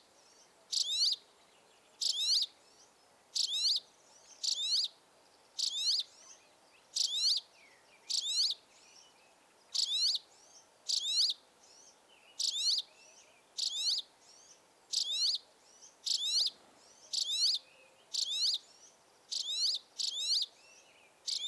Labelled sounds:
Rock Sparrow (Petronia petronia)